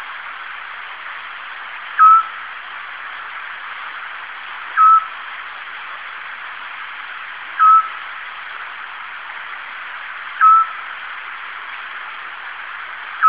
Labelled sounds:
Eurasian Scops Owl (Otus scops)
- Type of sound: song